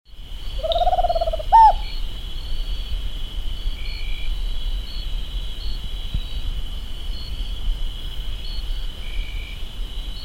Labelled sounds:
Tropical Screech Owl (Megascops choliba)
- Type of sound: Song
- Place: RNA Arrierito Antioqueño, Anorí, Antioquia, Colombia
- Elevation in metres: 1350
- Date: 2010-01-26 21:00